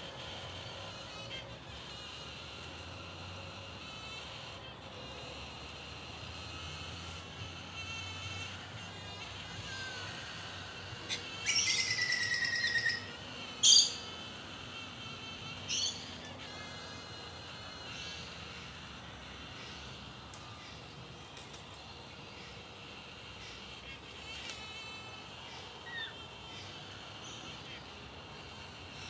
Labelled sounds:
Little Corella (Cacatua sanguinea)